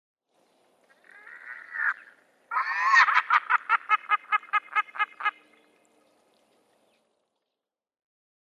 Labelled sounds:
Caspian Gull (Larus cachinnans)
- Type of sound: call
- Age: adult
- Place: Powiat bełchatowski, województwo łódzkie, Poland
- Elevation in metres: 200
- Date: 2020-08-20 18:00